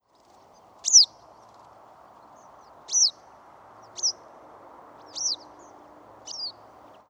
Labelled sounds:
Western Yellow Wagtail (Motacilla flava)
- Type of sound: flight call
- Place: Degernäs, Umeå, Västerbottens län, Sweden
- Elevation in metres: 10
- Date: 2019-08-28 10:00